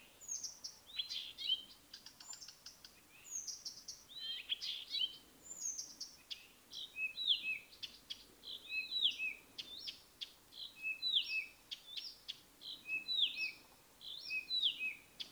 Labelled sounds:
Blyth's Reed Warbler (Acrocephalus dumetorum)
- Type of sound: song